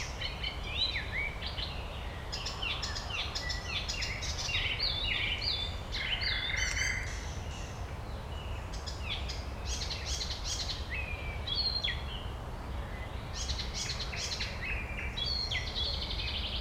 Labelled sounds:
Icterine Warbler (Hippolais icterina)